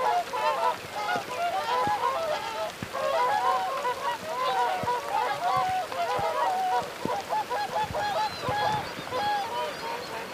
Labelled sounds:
Whooper Swan (Cygnus cygnus)
- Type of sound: call